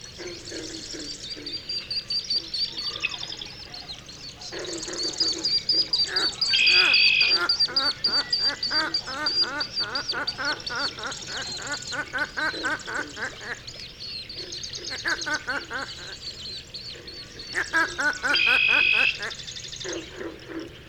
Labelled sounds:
Pied-billed Grebe (Podilymbus podiceps)
- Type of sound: begging call, call
- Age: juvenile
- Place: Horicon Marsh, Dodge Co, Wisconsin, United States
- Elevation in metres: 260
- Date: 2012-06-23 06:00
- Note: juvenile begging and adult chatter